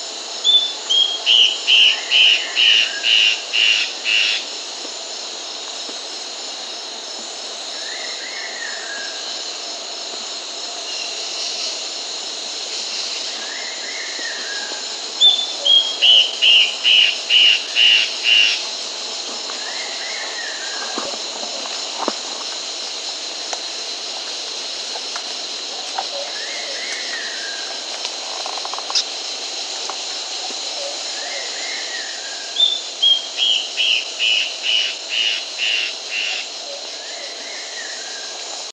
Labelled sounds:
Yellow-browed Antbird (Hypocnemis hypoxantha)
- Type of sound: song